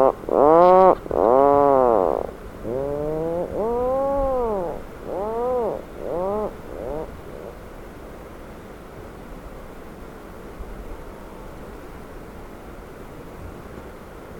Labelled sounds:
Atlantic Puffin (Fratercula arctica)
- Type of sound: call